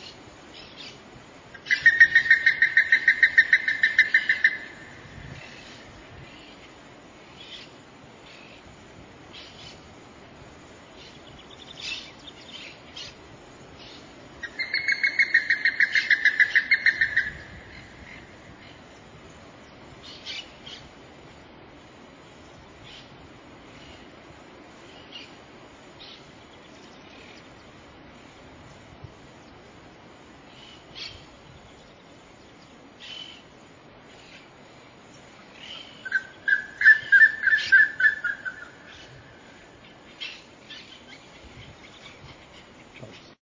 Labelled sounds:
Plumbeous Ibis (Theristicus caerulescens)